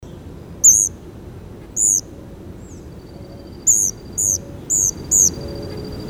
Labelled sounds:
Variegated Flycatcher (Empidonomus varius)
- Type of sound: song
- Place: Londrina State University (near Londrina), Londrina, Parana, Brazil
- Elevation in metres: 600
- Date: 2014-09-13 08:20